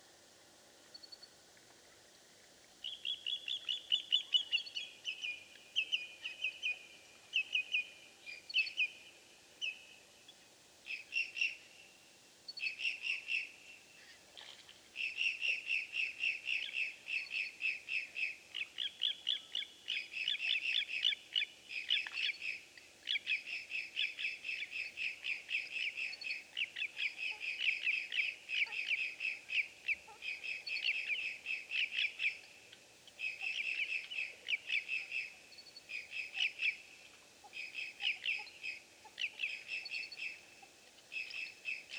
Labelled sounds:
Common Greenshank (Tringa nebularia)
- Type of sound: call, flight call
- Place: Konstanz (near Moos), Freiburg, Baden-Württemberg, Germany
- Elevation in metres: 400
- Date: 2018-09-10 02:23